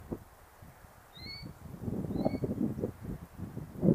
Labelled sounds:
Little Grebe (Tachybaptus ruficollis)
- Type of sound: nocturnal flight call
- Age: adult
- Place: Great Britain (near Hampton in Arden), West Midlands, England, United Kingdom
- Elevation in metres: 90
- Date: 2021-03-25 00:00
- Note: Recorded at inland gravel pit